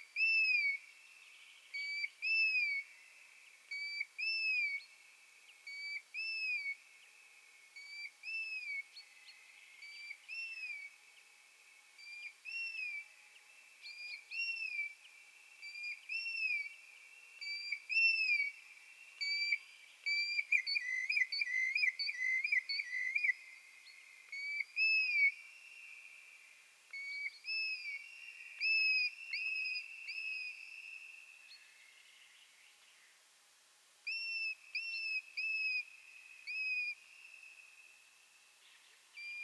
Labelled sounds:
European Golden Plover (Pluvialis apricaria)